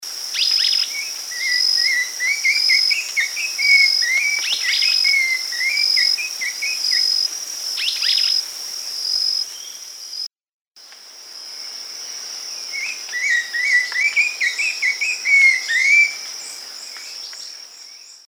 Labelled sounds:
Blue-bellied Parrot (Triclaria malachitacea)
- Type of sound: song
- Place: Ubatuba, SP. Corcovado, Brazil
- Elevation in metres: 40
- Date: 1997-02-16 07:00